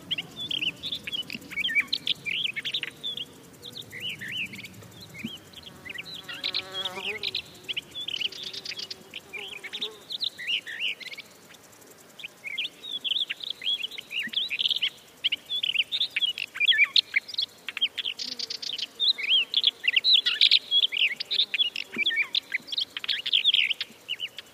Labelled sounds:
Black Wheatear (Oenanthe leucura)
- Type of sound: song